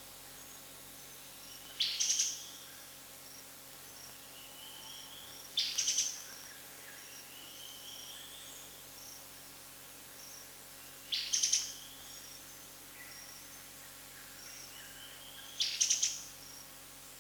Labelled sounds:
Palawan Bulbul (Alophoixus frater)
- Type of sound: call